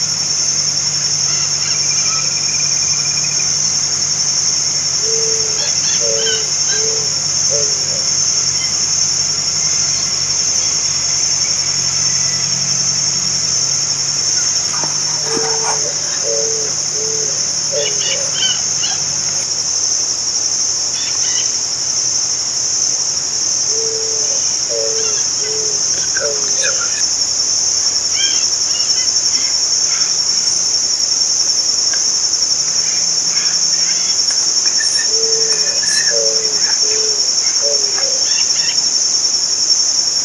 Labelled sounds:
Eared Dove (Zenaida auriculata)
- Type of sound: song
- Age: adult
- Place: Campestre de Goiás, Campestre de Goiás, Goiás, Brazil
- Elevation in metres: 650
- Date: 2019-12-30 8:00